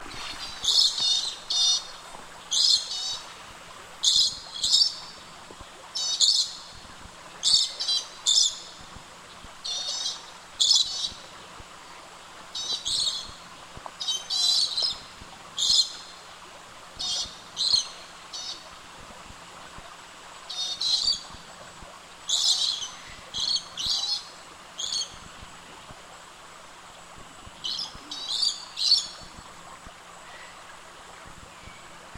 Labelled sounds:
Brown Lory (Chalcopsitta duivenbodei)
- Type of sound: call
- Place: Dabra, Southern Mamberamo basin, Papua, Indonesia
- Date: 2000-09-06 17:10